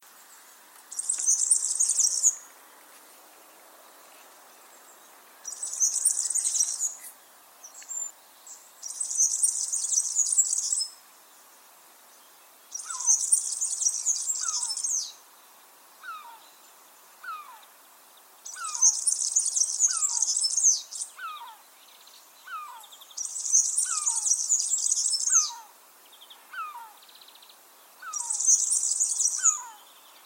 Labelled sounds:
European Serin (Serinus serinus)
- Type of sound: song
- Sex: male
- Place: Estuário do Âncora, Caminha, Viana do Castelo, Portugal
- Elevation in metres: 0
- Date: 2022-07-09 09:14